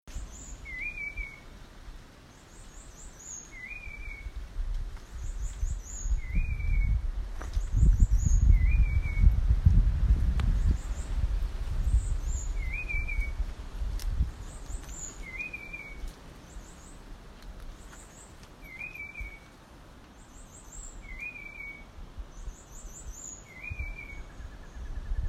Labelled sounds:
White-breasted Wood Wren (Henicorhina leucosticta)
- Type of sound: song
- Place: Altos de Campana N.P., Panama province, Panama
- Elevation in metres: 90
- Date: 2019-12-25 09:00
- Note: Recorded from el Sendero de la Cruz